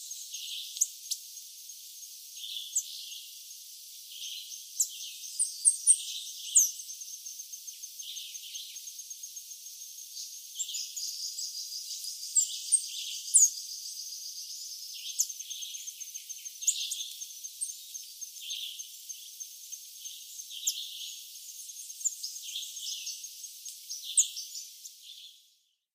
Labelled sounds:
Gilt-edged Tanager (Tangara cyanoventris)
- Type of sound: call
- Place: Carmo road, Rio de Janeiro, Brazil
- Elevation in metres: 320
- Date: 2015-09-30 11:00